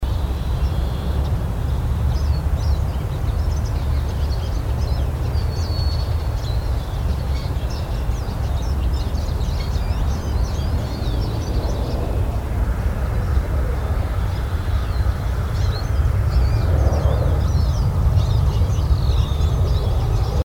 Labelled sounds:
Broad-winged Hawk (Buteo platypterus)
- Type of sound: song
- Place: Humedal Jaboque, ciudad de Bogota, Colombia
- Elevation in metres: 2300
- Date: 2011-10-28 08:00